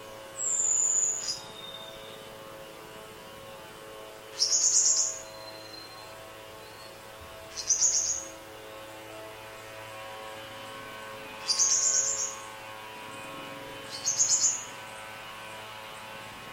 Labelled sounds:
Shiny Whistling Thrush (Myophonus melanurus)
- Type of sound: alarm call, call
- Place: Mount Kerinci, West Sumatra, Sumatra, Indonesia
- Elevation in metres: 2100
- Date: 2016-04-19 15:00